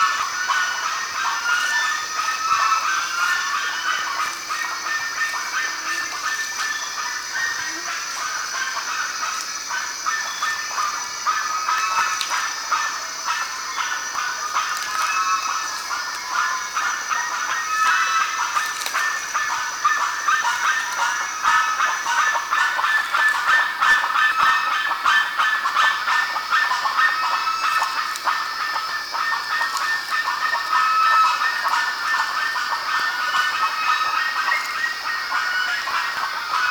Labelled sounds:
Cauca Guan (Penelope perspicax)